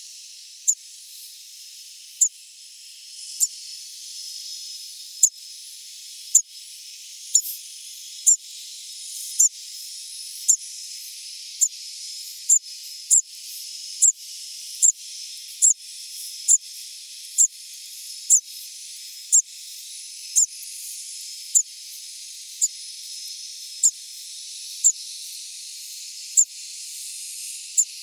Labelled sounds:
White-crowned Sparrow (Zonotrichia leucophrys)
- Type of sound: begging call